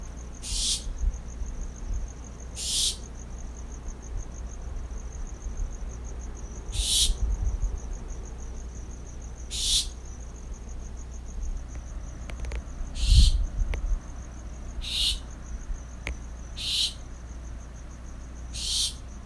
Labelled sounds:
American Barn Owl (Tyto furcata)
- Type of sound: call, song
- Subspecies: punctatissima
- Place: San Cristóbal Island, San Cristobal, Islas Galápagos, Ecuador
- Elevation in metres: 50
- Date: 2019-10-04 20:00
- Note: seen from a spot in san cristobal which is very easy to hear it going all night